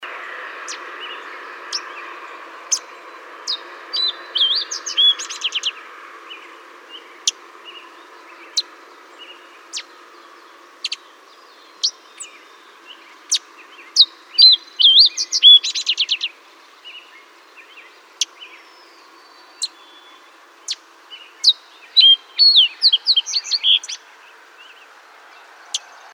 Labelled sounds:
Sooty Fox Sparrow (Passerella unalaschcensis)
- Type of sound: call, song
- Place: East End Road, Homer, Alaska, United States
- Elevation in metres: 50
- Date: 2014-05-09 05:26